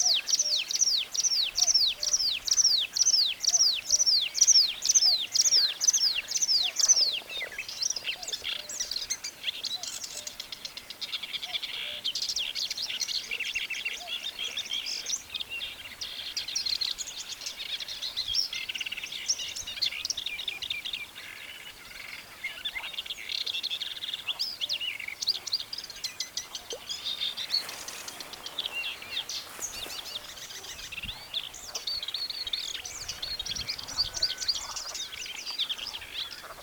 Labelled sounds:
Paddyfield Warbler (Acrocephalus agricola)
- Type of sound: song